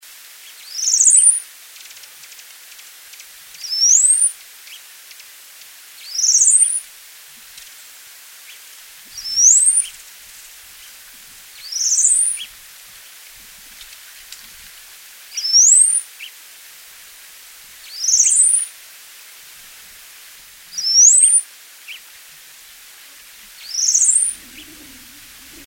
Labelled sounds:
Grey-winged Inca Finch (Incaspiza ortizi)
- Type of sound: song
- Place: Hacienda Limón, west of Balsas, Cajamarca, Peru
- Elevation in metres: 1600
- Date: 2002-10-07 16:30